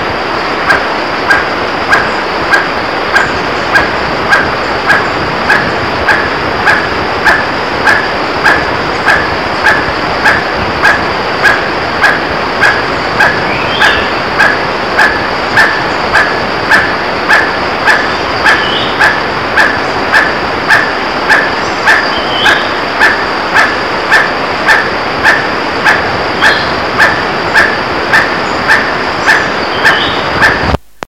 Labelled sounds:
Black-throated Toucanet (Aulacorhynchus atrogularis)
- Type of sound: song